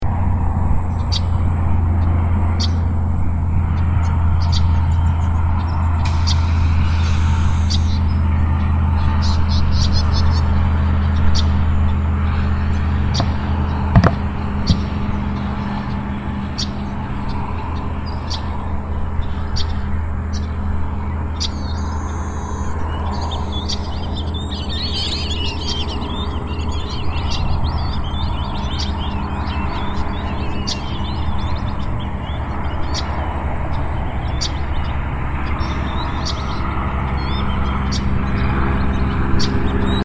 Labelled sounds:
Wattled Jacana (Jacana jacana)
- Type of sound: song
- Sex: male
- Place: Hacienda el Zorro, Ibagué, Tolima, Colombia
- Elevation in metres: 900
- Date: 2017-07-21 17:35